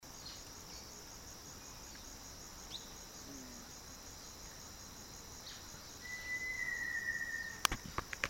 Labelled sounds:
Little Tinamou (Crypturellus soui)
- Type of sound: song
- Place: Rio Blanco, Cerca de Reserva Malacate, Olancho, Honduras
- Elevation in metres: 800
- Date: 2015-09-13 08:00